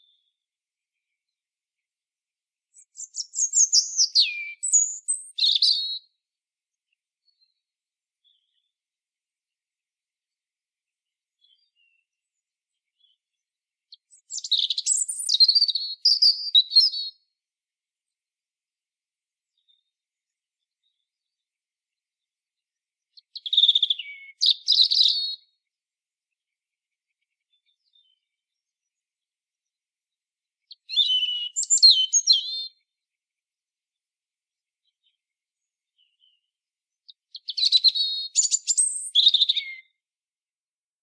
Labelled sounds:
European Robin (Erithacus rubecula)
- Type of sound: song